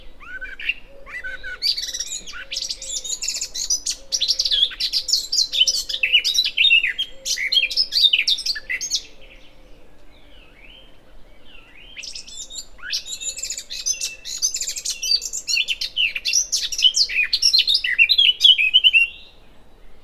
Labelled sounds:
Eurasian Blackcap (Sylvia atricapilla)
- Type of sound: song
- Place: Lower Moores, St Mary's, Isles of Scilly, England, United Kingdom
- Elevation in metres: 10
- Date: 2016-05-26 19:45